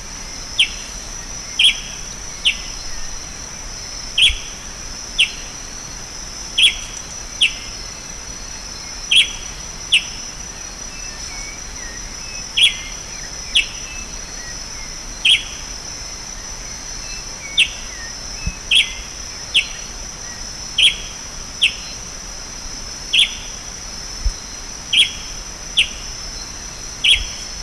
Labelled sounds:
Ruby-crowned Tanager (Tachyphonus coronatus)
- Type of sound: song